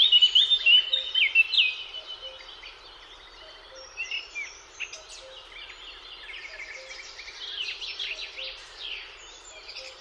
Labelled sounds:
Eurasian Blackcap (Sylvia atricapilla)
- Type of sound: song